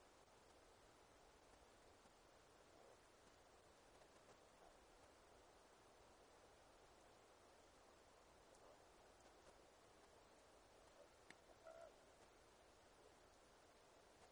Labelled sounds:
Northern Raven (Corvus corax)
- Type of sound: call
- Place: Nutuvukti Lake North, Alaska, United States
- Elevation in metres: 206
- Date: 2014-07-22